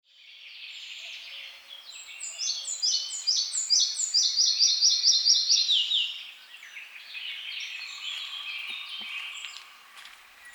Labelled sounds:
Red-breasted Flycatcher (Ficedula parva)
- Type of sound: song
- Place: Gmina Iłowo-Osada (near Iłowo-Osada), działdowski, warmińsko-mazurskie, Poland
- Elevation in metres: 160
- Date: 2014-05-23 05:30